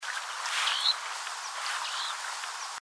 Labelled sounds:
Broad-billed Sandpiper (Calidris falcinellus)
- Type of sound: flight call
- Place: Świnoujście, Zachodniopomorskie, Poland
- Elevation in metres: 0
- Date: 2022-07-29 10:00